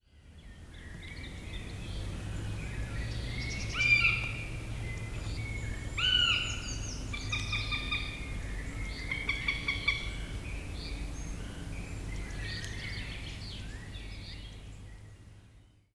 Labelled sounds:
Northern Goshawk (Accipiter gentilis)
- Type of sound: call
- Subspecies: gentilis
- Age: adult
- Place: Naturpark Stromberg-Heuchelberg, Baden-Württemberg, Germany
- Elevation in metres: 400
- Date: 2020-03-28 17:35
- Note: Unattended recording from frequently used forest track in mixed forest. High-pass filter 75 Hz 48 dB, Volume +10 dB. Extract of XC561948. Equipment: Sony PCM-D100. Not exact location due to conservation